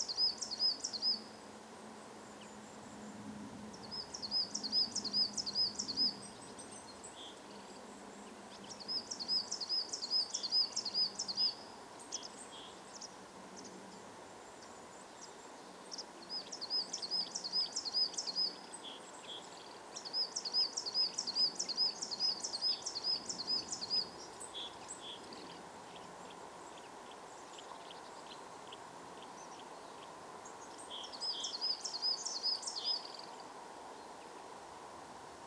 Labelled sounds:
Coal Tit (Periparus ater)